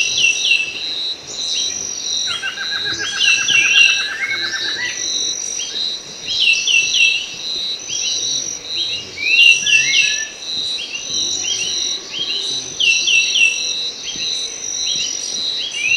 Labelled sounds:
White-breasted Wood Wren (Henicorhina leucosticta)
- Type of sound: call